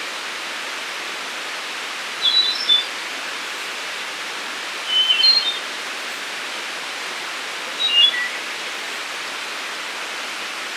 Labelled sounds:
Slaty-backed Nightingale-Thrush (Catharus fuscater)
- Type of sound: song